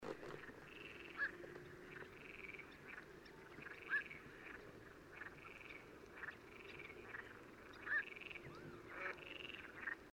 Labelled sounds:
Black-crowned Night Heron (Nycticorax nycticorax)
- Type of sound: call
- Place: Sedgemoor (near Ashcott), Somerset, England, United Kingdom
- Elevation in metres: 0
- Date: 2015-06-13 22:30